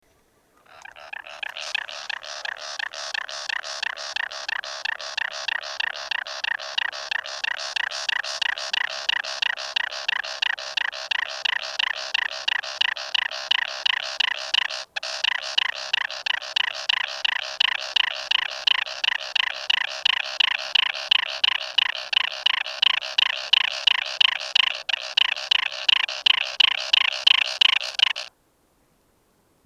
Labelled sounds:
Rock Sandpiper (Calidris ptilocnemis)
- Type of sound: song
- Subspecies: tschuktschorum
- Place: Mile 34 Ridge, Teller Highway, Nome Census Area, Alaska, United States
- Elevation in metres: 190
- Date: 2013-06-03 00:10